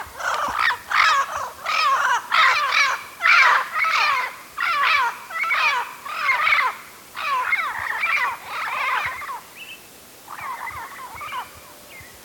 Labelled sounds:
Turquoise-fronted Amazon (Amazona aestiva)
- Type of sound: flight call
- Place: Filadelfia, Filadelfia, Boquerón, Paraguay
- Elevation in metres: 140
- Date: 2014-09-19 17:30
- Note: taking off